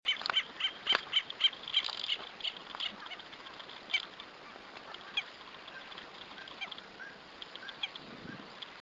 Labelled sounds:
White-backed Stilt (Himantopus melanurus)
- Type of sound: call
- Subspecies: melanurus
- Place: Eldorado, Mato Grosso do Sul state, Brazil
- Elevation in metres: 340
- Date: 2006-07-25 08:40